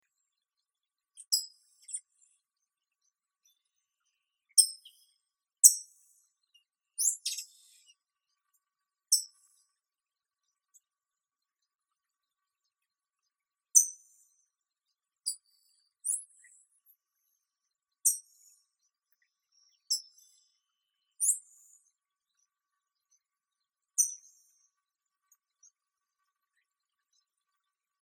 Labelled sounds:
Masked Crimson Tanager (Ramphocelus nigrogularis)
- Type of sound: call
- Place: Finca San Jorge, Morelia/Caquetá, Colombia
- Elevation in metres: 240
- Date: 2020-04-17 15:30